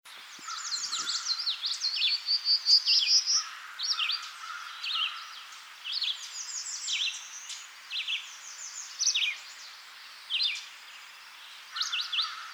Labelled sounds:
Prairie Warbler (Setophaga discolor)
- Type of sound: call, song
- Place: S of Old Mine Rd X Millbrook Rd, Delaware Water Gap area, Warren Co., NJ, United States
- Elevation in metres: 130
- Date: 2012-05-13 12:25
- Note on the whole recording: Response to playback from a male that was joined by a female (mate?). Male started at 6-7m up in trees at edge of powerline cut, then dropped into low vegetation in cut to forage and singing. Male appeared wounded on leg, resting belly on branches and fluttering wings for balance. Female gave some chip notes. Nearly a minute of 'dead air' was edited out starting about 1:25 or so